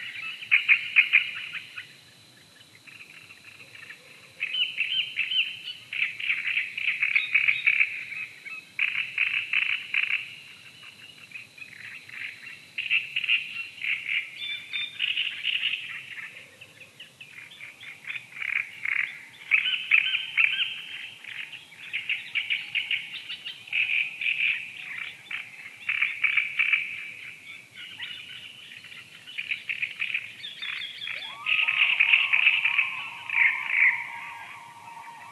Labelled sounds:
Great Reed Warbler (Acrocephalus arundinaceus)
- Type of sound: song